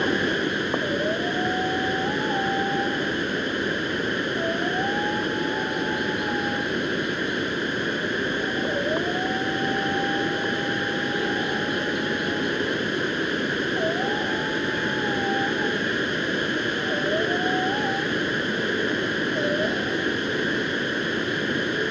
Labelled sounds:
Taiwan Green Pigeon (Treron formosae)
- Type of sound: song
- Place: Orchid Island, Taiwan
- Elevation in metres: 60
- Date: 2020-04-19 16:30